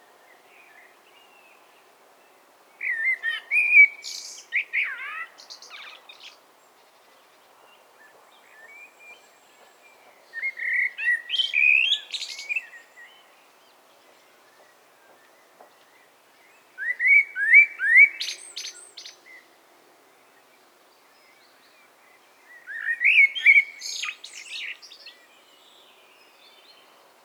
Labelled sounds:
Common Blackbird (Turdus merula)
- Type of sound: song